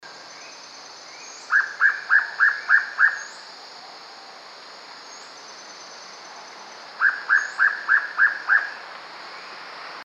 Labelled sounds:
Azure-breasted Pitta (Pitta steerii)
- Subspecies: coelestis
- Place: Trail to plateau, Samar National Park HQ, Eastern Visayas, Philippines
- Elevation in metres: 260
- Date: 2020-02-17 16:44